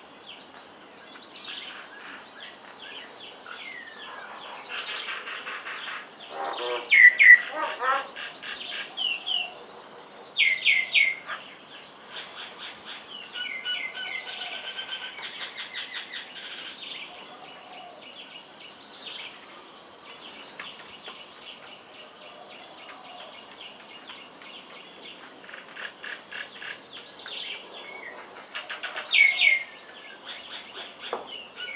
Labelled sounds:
Common Myna (Acridotheres tristis)
- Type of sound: song